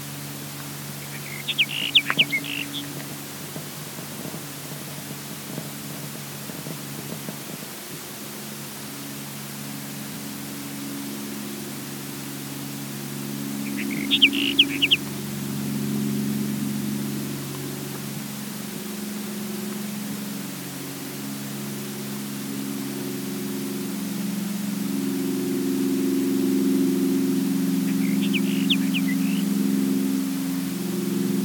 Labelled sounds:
Bell's Sparrow (Artemisiospiza belli)
- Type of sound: call
- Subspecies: canescens
- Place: 215th East/Ave. I, Antelope Valley, Los Angeles County, California, United States
- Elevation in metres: 900
- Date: 2020-12-06 13:00